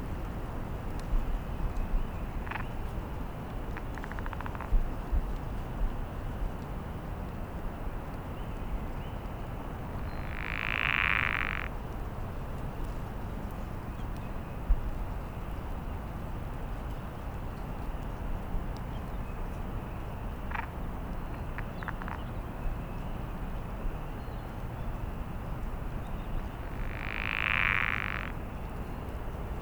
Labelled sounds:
Pickerel Frog (Lithobates palustris)
- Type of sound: advertisement call